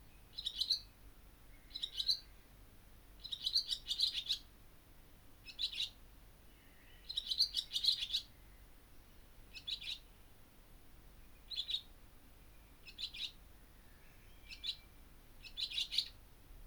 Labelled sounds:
Barn Swallow (Hirundo rustica)
- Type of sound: song